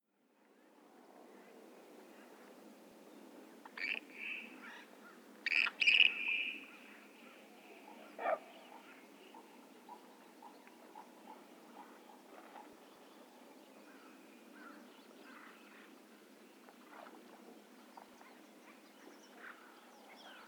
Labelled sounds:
Western Grebe (Aechmophorus occidentalis)
- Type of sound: song
- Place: Santa Margarita Lake, San Luis Obispo, California, United States
- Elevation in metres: 400
- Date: 2020-02-09 8:12
- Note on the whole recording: Western Grebe song (Krik-kreek). Loud calls and song at 1:26.0 . Clark's Grebe at 0:51.0 . Recorded with Sennheiser ME 62 mic, in a 24 inch Roché Parabola, with a Marantz PMD 661 digital recorder